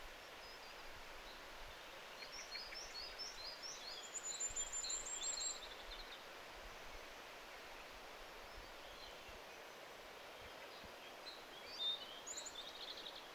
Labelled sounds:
Common Firecrest (Regulus ignicapilla)
- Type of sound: song
- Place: Serranía de Cuenca (La Huérguina), Cuenca, Castilla-La Mancha, Spain
- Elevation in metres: 1200
- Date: 2021-06-12 11:00